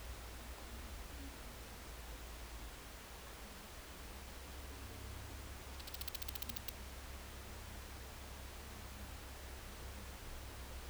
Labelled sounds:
Andros Bright Bush-cricket (Poecilimon klausgerhardi)
- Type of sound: calling song